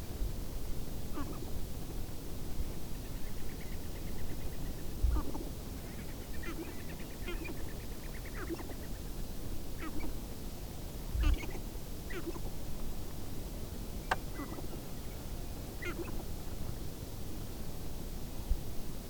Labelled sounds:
Sharp-tailed Grouse (Tympanuchus phasianellus)